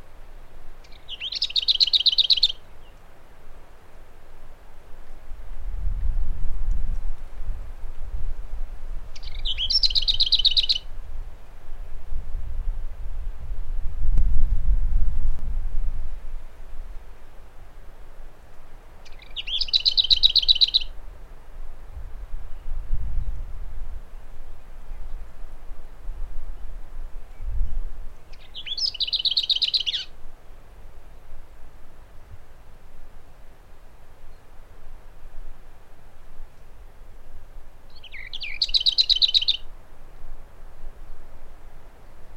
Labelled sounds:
Lesser Whitethroat (Curruca curruca)